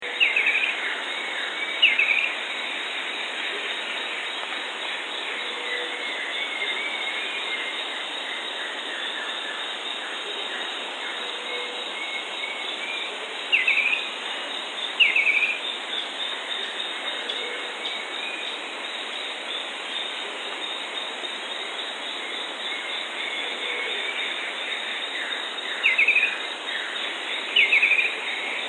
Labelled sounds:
Slender-footed Tyrannulet (Zimmerius gracilipes)
- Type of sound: dawn song
- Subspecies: gilvus
- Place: Serranía Pilón, Pilón Lajas Biosphere Reserve, Beni, Bolivia
- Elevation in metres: 350
- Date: 1998-02-07 6:14
- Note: After playback. At 700 m